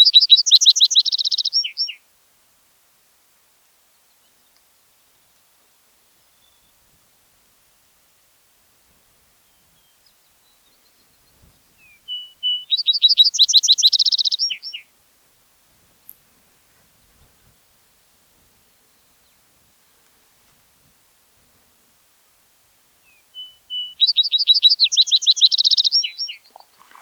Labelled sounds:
Vesper Sparrow (Pooecetes gramineus)
- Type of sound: song